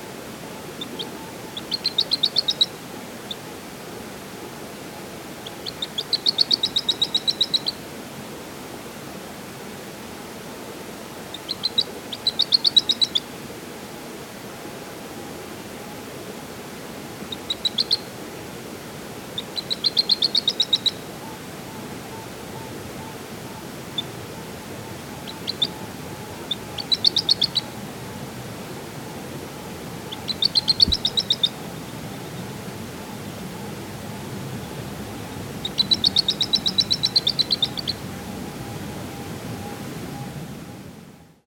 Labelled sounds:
Scale-throated Earthcreeper (Upucerthia dumetaria)
- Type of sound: song